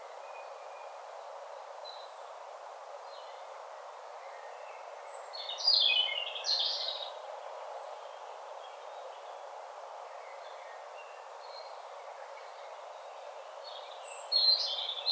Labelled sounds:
European Robin (Erithacus rubecula)
- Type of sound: song